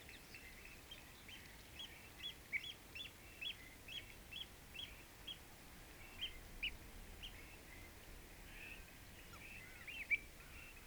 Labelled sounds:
Eurasian Oystercatcher (Haematopus ostralegus)
- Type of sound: song